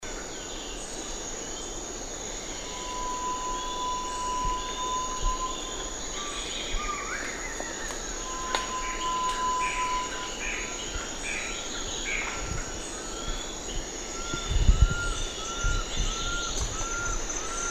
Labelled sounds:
White-throated Tinamou (Tinamus guttatus)
- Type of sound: song
- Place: Itaituba, Para, Brazil
- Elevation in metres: 180
- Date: 2012-10-01 07:30